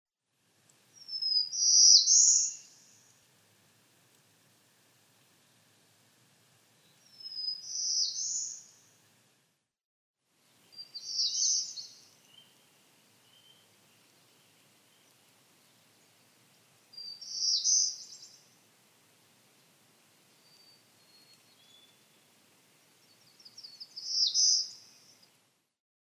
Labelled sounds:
Black-throated Blue Warbler (Setophaga caerulescens)
- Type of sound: song
- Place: Canada Algonquin Provincial Park, Ontario, Canada
- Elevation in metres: 50
- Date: 2008-05-28